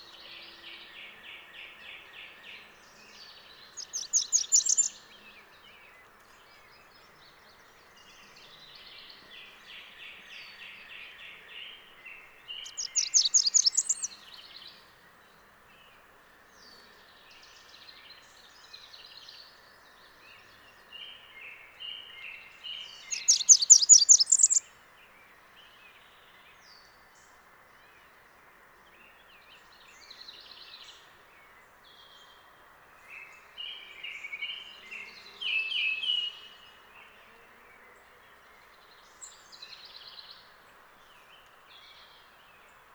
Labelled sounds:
Blackburnian Warbler (Setophaga fusca)